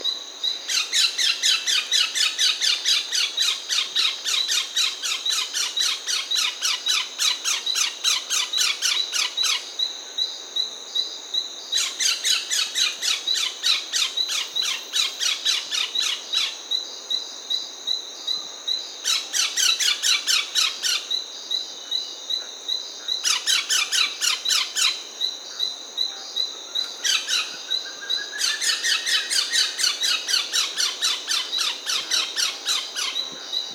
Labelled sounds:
Olive Tanager (Chlorothraupis frenata)
- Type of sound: call
- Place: Serranía Sadiri, Madidi NP, La Paz, Bolivia
- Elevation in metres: 800
- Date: 2017-11-09 07:00
- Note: Amplified, high-pass 350 Hz